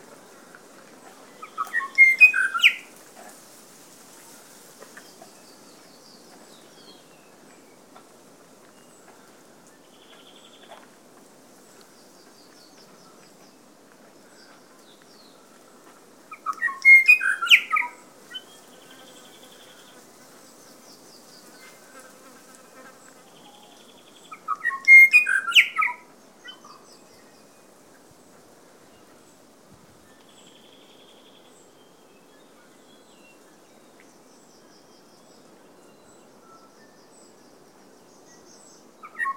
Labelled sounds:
New Zealand Bellbird (Anthornis melanura)
- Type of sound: song
- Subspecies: melanura
- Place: Tiritiri Matangi Island, New Zealand
- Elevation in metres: 60
- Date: 2018-11-28 11:30